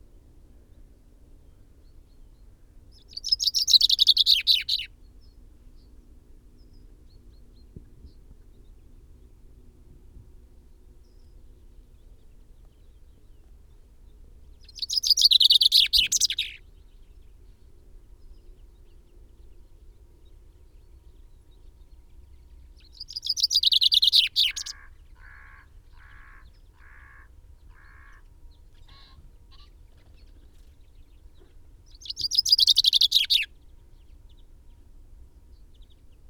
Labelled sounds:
Common Chaffinch (Fringilla coelebs)
- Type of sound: song